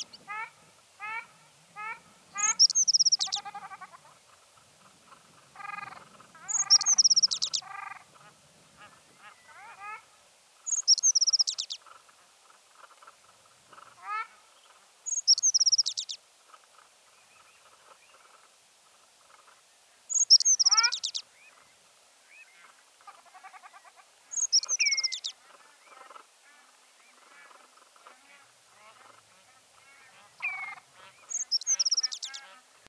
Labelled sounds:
Brown Accentor (Prunella fulvescens)